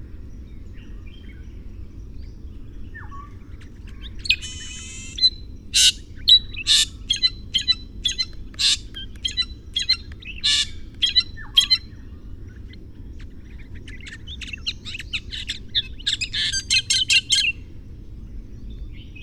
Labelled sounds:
Spangled Drongo (Dicrurus bracteatus)
- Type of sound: song
- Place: Bondla Wildlife Sanctuary, North Goa, Goa, India
- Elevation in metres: 320
- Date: 2009-02-06 07:30
- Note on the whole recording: Birds perched high up in the canopy